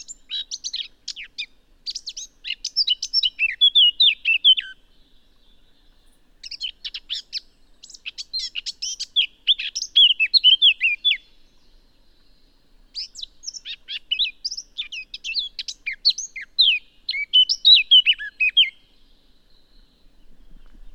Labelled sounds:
Eurasian Blackcap (Sylvia atricapilla)
- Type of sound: song